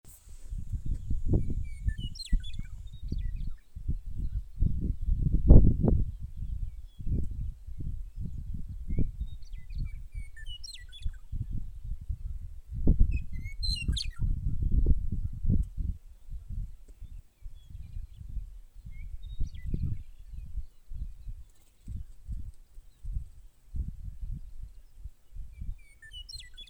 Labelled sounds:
Western Meadowlark (Sturnella neglecta)
- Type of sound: song
- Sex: male
- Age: adult
- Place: Buffalo, Cass County, North Dakota, United States
- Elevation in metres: 340
- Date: 2019-04-06 11:30
- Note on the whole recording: More than one western meadowlark singing in a meadow, some wind intereference